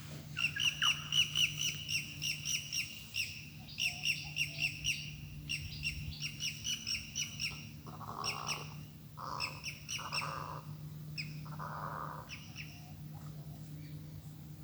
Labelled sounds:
Common Greenshank (Tringa nebularia)
- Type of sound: alarm call
- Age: adult
- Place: Lee Point, Darwin Municipality, Northern Territory, Australia
- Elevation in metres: 10
- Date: 2023-11-22 07:18